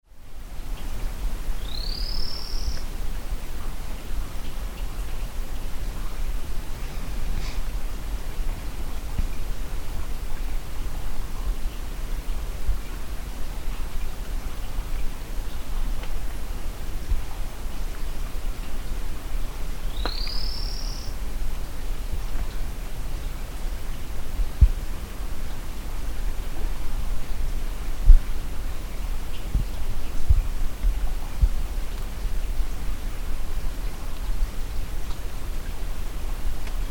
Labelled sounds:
Golden-browed Chat-Tyrant (Silvicultrix pulchella)
- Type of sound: call?
- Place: Pacoyan Property, Carpish Mountains, Peru
- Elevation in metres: 2800
- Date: 2009-10-25 7:05